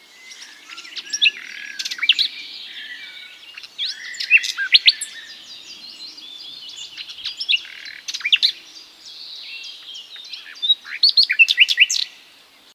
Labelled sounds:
Common Nightingale (Luscinia megarhynchos)
- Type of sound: song